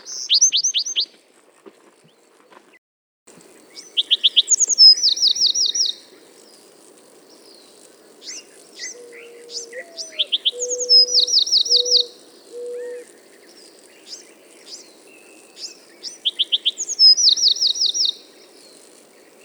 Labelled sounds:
Bewick's Wren (Thryomanes bewickii)